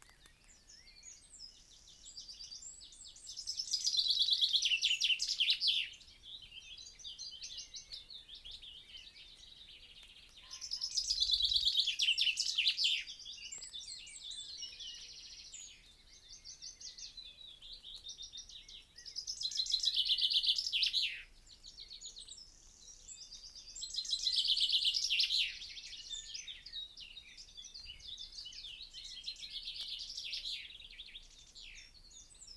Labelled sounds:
Common Chaffinch (Fringilla coelebs)
- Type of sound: song